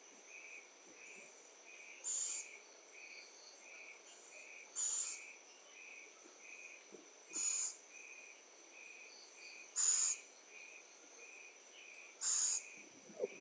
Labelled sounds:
Sunda Scops Owl (Otus lempiji)